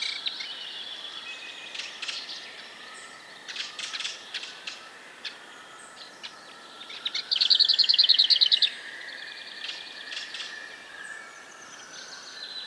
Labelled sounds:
Lesser Whitethroat (Curruca curruca)
- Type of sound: song